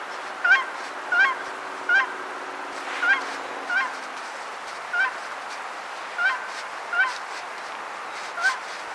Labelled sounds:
Cackling Goose (Branta hutchinsii)
- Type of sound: flight call
- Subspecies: hutchinsii
- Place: Rivers Edge Natural Area, Loveland, Larimer County, Colorado, United States
- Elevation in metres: 1500
- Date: 2016-01-09 11:30
- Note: Single bird in flight. Recording edited